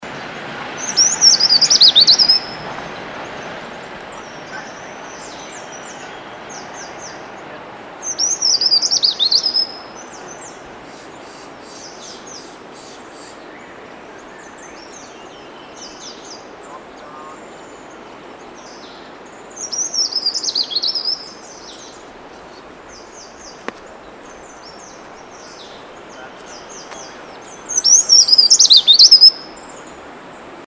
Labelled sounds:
Scaly-breasted Cupwing (Pnoepyga albiventer)
- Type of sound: song
- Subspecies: albiventer
- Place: Wangdue Valley, Bhutan
- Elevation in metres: 1800
- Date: 2012-11-08 10:30
- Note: One or two birds in open forest understory next to the road